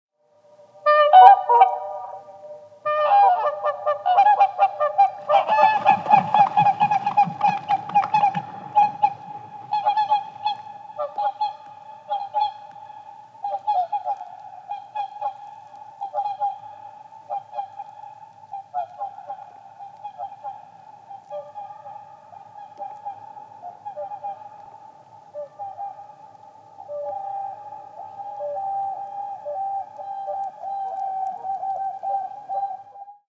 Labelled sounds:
Whooper Swan (Cygnus cygnus)
- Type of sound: call
- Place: Östervåla area, Uppland, Sweden
- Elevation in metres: 50
- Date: 2012-03-14 19:40